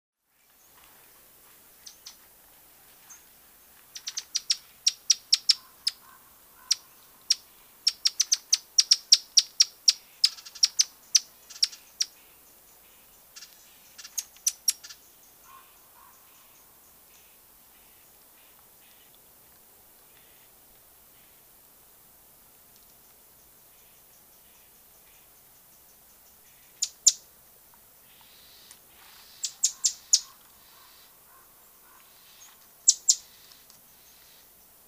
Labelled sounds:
Verdin (Auriparus flaviceps)
- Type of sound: call
- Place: Patagonia Lake SP, Santa Cruz County, Arizona, United States
- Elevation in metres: 1200
- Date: 2016-12-27 10:20